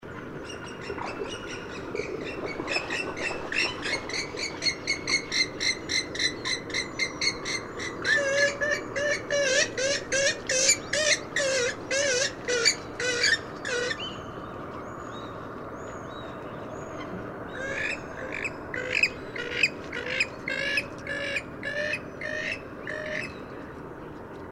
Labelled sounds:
Western Swamphen (Porphyrio porphyrio)
- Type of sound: call
- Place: Estany d'Ivars-Vilasana, El Pla d'Urgell, Catalunya, Spain
- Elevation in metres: 240
- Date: 2019-02-23 09:00